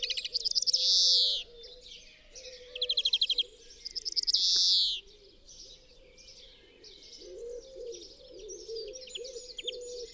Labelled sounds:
European Greenfinch (Chloris chloris)